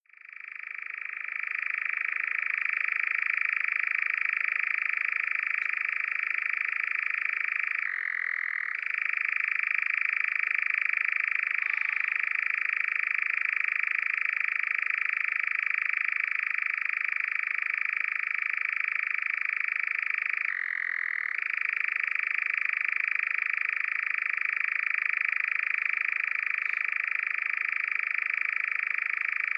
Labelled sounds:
European Nightjar (Caprimulgus europaeus)
- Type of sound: song
- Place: Bleekersvallei (near De Koog), Texel, Noord-Holland, Netherlands
- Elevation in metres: 10
- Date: 2021-05-28 23:27